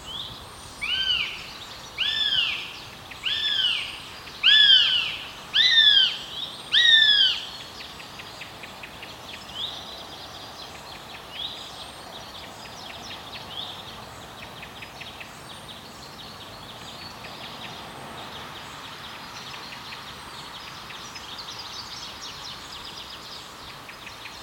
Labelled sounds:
Northern Goshawk (Accipiter gentilis)